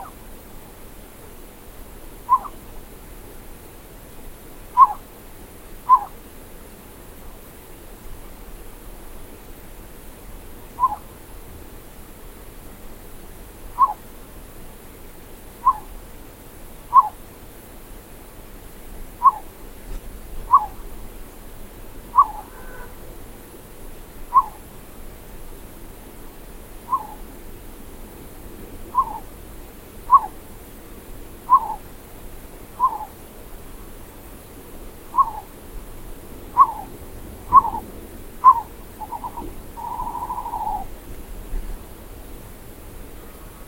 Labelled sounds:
Western Screech Owl (Megascops kennicottii)